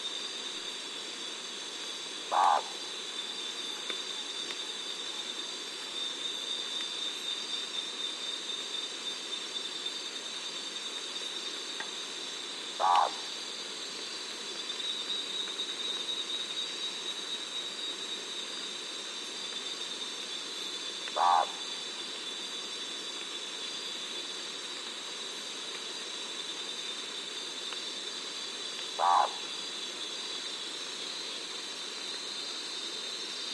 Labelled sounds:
Moluccan Scops Owl (Otus magicus)
- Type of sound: call
- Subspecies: obira
- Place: Obi, South Halmahera Regency, North Maluku, Indonesia
- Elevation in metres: 40
- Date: 2017-07-17 21:00